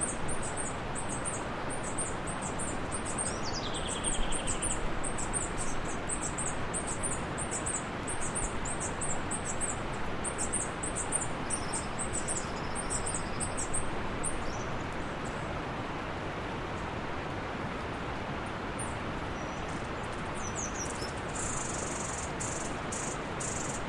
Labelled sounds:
Violet-headed Hummingbird (Klais guimeti)